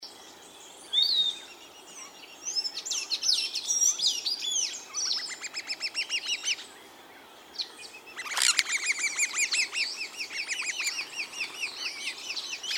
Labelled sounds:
Green-backed Becard (Pachyramphus viridis)
- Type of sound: call, song
- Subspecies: viridis
- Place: 6km north of Perequê, RJ, Brazil
- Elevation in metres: 10
- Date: 2001-09-10 06:18
- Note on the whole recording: Large solitary tree in scrubby area near humid forest. Same two birds as recorded in XC82333